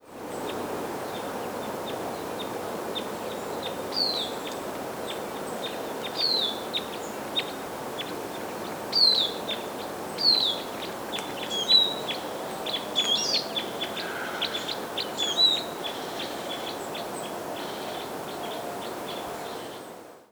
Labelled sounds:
Parrot Crossbill (Loxia pytyopsittacus)
- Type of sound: flight call
- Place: Kallvik, Helsinki, Uusimaa, Finland
- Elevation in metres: 0
- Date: 2022-09-30 09:00